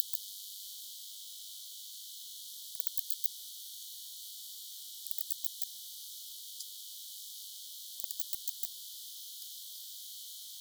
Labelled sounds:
Dodecanese Bright Bush-cricket (Poecilimon deplanatus)
- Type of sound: calling song